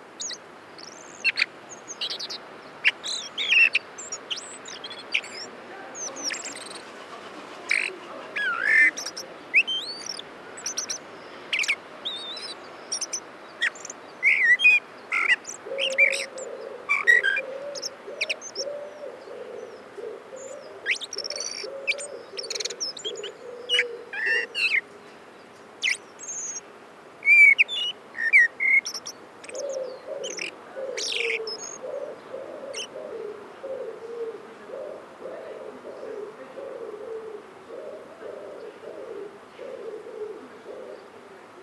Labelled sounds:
Common Blackbird (Turdus merula)
- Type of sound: sub-song